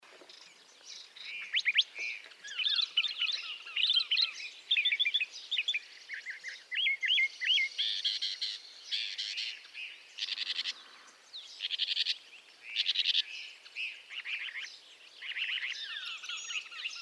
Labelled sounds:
Curve-billed Thrasher (Toxostoma curvirostre)
- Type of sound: call
- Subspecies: celsum
- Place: Silver Creek, Perilla Mountains, Cochise County, Arizona, United States
- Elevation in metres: 1300
- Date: 2015-07-19 05:47
- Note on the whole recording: third of three recordings of this individual (or pair); celsum; 1- and 3-note calls in delayed response to playback